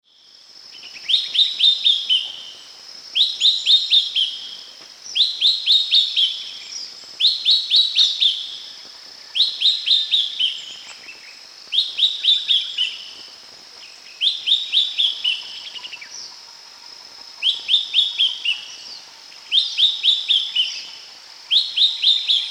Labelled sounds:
Philippine Hawk-Cuckoo (Hierococcyx pectoralis)
- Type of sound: song
- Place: Eagle Centre, Mindanao, Philippines